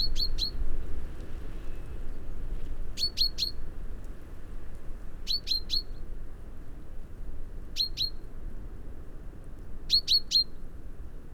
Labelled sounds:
Common Chaffinch (Fringilla coelebs)
- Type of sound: call